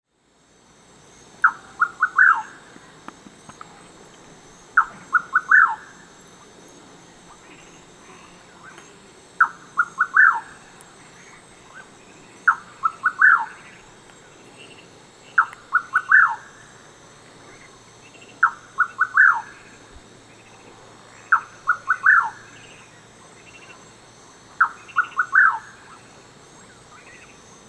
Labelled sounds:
Rufous Nightjar (Antrostomus rufus)
- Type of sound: canto
- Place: Arredores da cidade, Parauapebas-PA, Pará, Brazil
- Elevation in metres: 180
- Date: 2017-05-16 18:45
- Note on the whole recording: habitat:Amazônia - Centro Xingu; recorder:Sony PCM-M10; microphone:Não; volume setting:7.; weather:Ensolarado